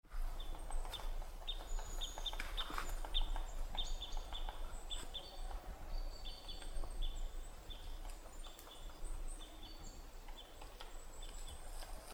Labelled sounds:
Parrot Crossbill (Loxia pytyopsittacus)
- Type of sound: flight call
- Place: Gmina Iłowo-Osada (near Iłowo-Osada), Działdowo County, Warmian-Masurian Voivodeship, Poland
- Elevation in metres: 160
- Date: 2016-12-16 09:30